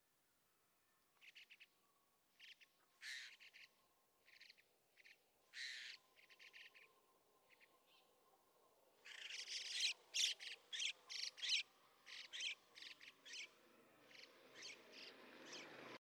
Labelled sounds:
White-cheeked Starling (Spodiopsar cineraceus)
- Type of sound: call